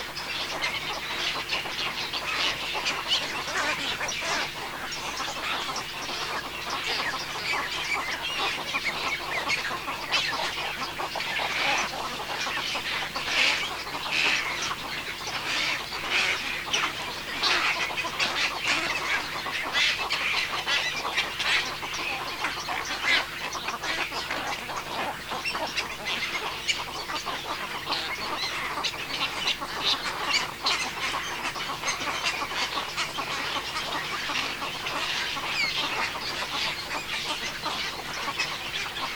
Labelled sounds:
Western Cattle Egret (Bubulcus ibis)
- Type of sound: call